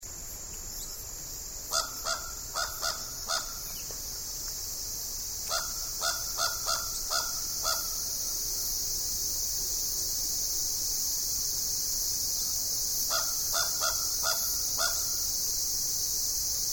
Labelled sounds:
Long-billed Crow (Corvus validus)
- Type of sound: call
- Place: Foli, Halmahera, Indonesia
- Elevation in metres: 150
- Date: 2011-08-21 09:20